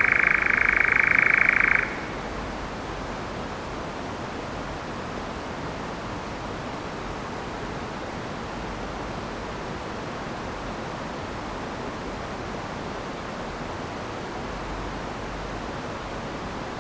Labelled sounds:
European Nightjar (Caprimulgus europaeus)
- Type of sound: song